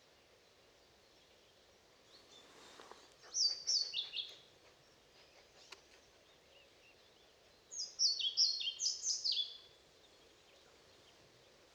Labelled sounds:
European Pied Flycatcher (Ficedula hypoleuca)
- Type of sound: song